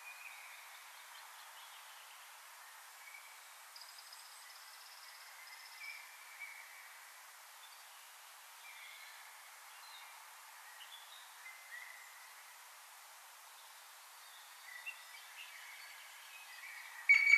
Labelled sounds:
Grey-headed Woodpecker (Picus canus)